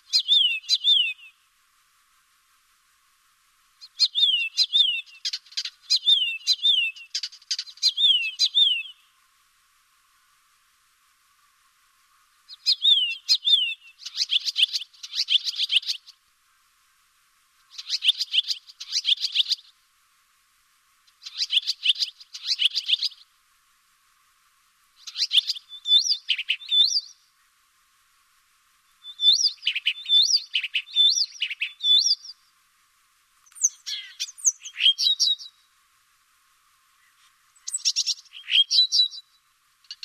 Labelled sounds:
Blyth's Reed Warbler (Acrocephalus dumetorum)
- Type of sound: song